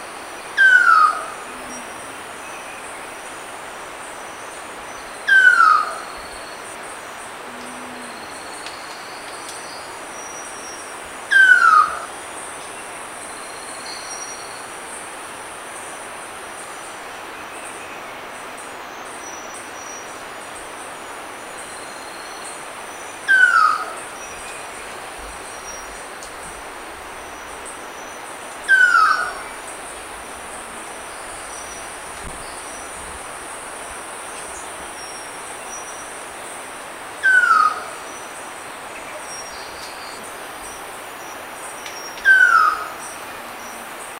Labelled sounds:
Red-breasted Coua (Coua serriana)
- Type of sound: song